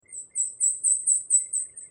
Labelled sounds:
Blackpoll Warbler (Setophaga striata)
- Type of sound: song
- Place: Richmond VA, United States
- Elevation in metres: 75
- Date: 2007-05-14 7:00